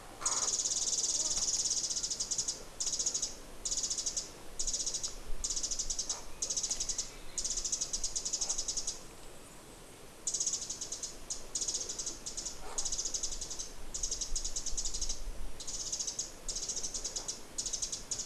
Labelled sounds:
Pacific Wren (Troglodytes pacificus)
- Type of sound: alarm call
- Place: Juan Perez Sound, Haida Gwaii, British Columbia, Canada
- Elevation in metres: 10
- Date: 2013-04-04 08:00